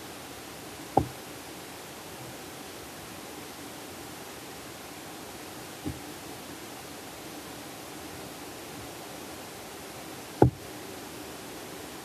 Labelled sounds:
Black Woodpecker (Dryocopus martius)
- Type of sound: drumming